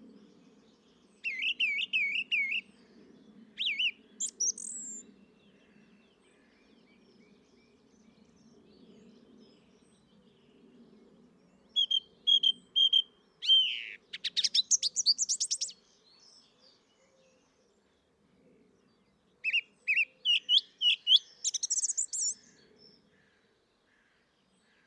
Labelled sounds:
Song Thrush (Turdus philomelos)